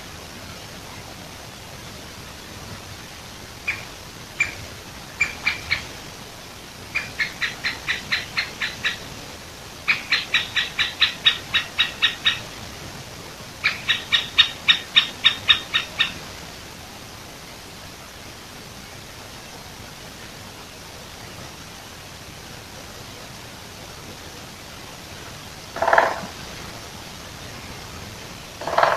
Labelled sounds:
Middle Spotted Woodpecker (Dendrocoptes medius)